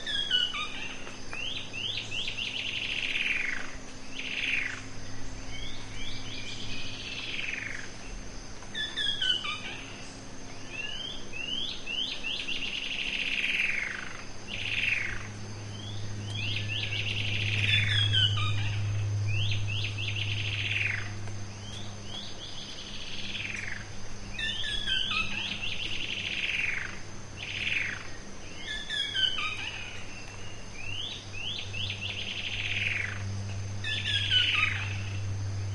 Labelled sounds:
Bluish-slate Antshrike (Thamnomanes schistogynus)
- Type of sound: song